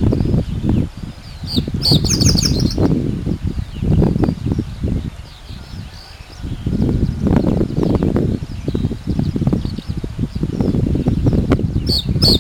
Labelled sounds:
Common Reed Bunting (Emberiza schoeniclus)
- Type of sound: song